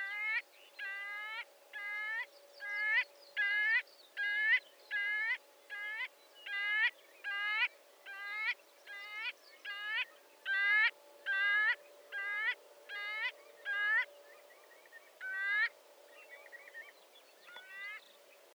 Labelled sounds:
Marbled Godwit (Limosa fedoa)